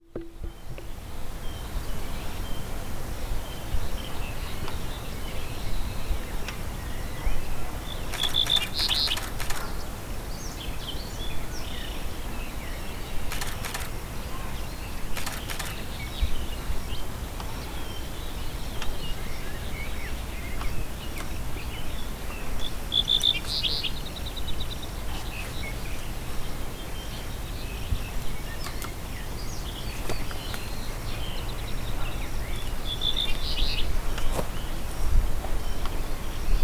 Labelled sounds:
Cinereous Bunting (Emberiza cineracea)
- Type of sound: song
- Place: Durnalık, Şehitkamil, Gaziantep, Turkey
- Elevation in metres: 1100
- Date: 2014-05-13 18:30
- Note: Audacity effects, fade-in, fade-out, amplify,highpass